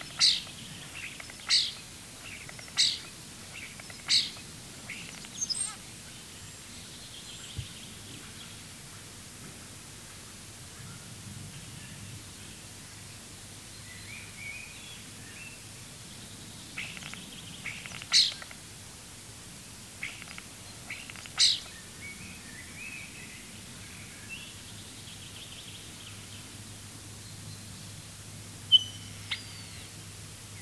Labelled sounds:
Common Starling (Sturnus vulgaris)
- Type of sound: song